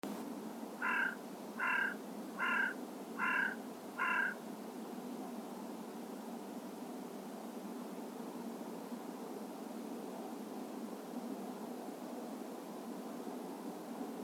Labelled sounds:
Carrion Crow (Corvus corone)
- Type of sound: call
- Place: Augsburg, Siebenbrunn, wagu.wis, Germany
- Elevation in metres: 500
- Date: 2017-01-30 10:30